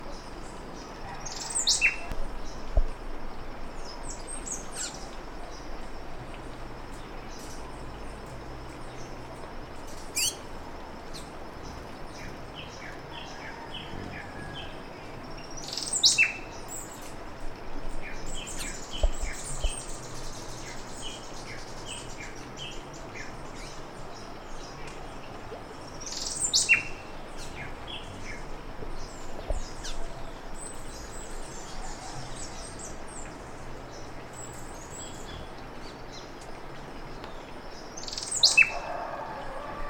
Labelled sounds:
Bay Wren (Cantorchilus nigricapillus)
- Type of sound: song
- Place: Mindo, Punto ornitologico, Ecuador
- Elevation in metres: 1200
- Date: 2022-07-29 09:30